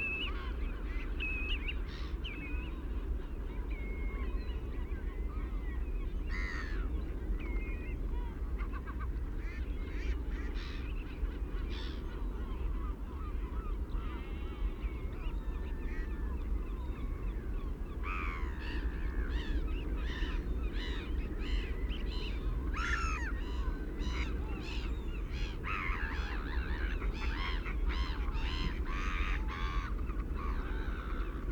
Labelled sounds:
Black-headed Gull (Chroicocephalus ridibundus)